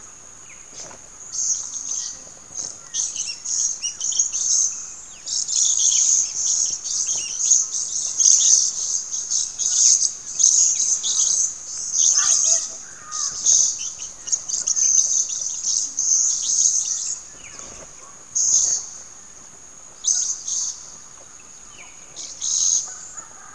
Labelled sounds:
Cardinal Lory (Pseudeos cardinalis)
- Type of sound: call, flight call
- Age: adult
- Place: old airstrip, Torokina, Autonomous Region of Bougainville, Papua New Guinea
- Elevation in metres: 40
- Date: 2022-11-13 06:46